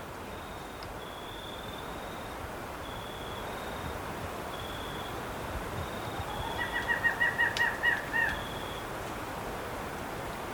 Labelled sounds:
Koepcke's Screech Owl (Megascops koepckeae)
- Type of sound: song